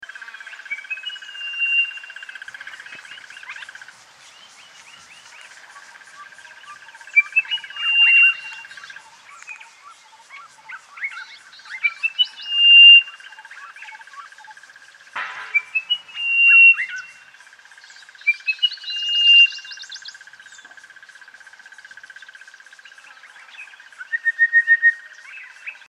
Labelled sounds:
Orange-breasted Bushshrike (Chlorophoneus sulfureopectus)
- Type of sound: song
- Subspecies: similis
- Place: Mkhuze Game Reserve, Kwazulu-Natal, South Africa
- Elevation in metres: 120
- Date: 2019-11-07 09:13